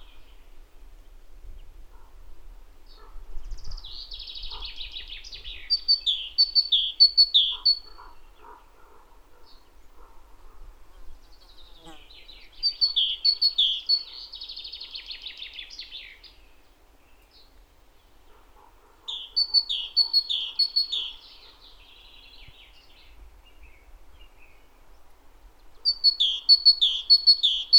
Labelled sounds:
Great Tit (Parus major)